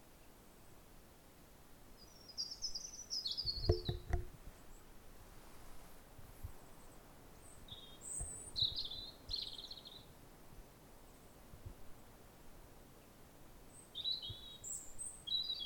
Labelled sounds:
European Robin (Erithacus rubecula)
- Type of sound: song